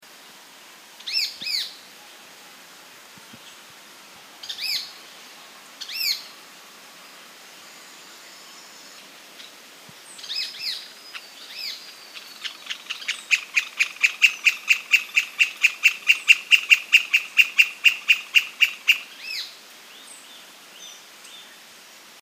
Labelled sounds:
White-collared Foliage-gleaner (Anabazenops fuscus)
- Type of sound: call, song
- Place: Rio Acima, Minas Gerais, Brazil
- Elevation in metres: 950
- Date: 2011-10-01 06:54